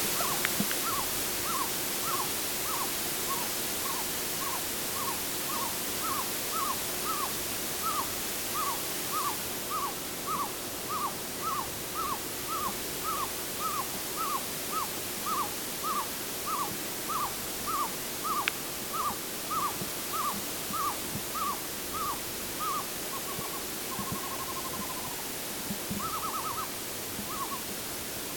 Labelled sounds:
Western Screech Owl (Megascops kennicottii)
- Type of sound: call
- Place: Pasadena, Los Angeles County, California, United States
- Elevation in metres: 1600
- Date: 2018-12-15 05:16
- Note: Recorded on a west-facing slope that burned in the fall of 2017. The bird was in a canyon live oak and recorded at a range of about 20 meters. Heard in response to playback of a northern saw-whet owl recording. Equipment: Sony PCM-M10 recorder and a Sennheiser MKE-400 microphone. Edits: trimmed and normalized to -3 dB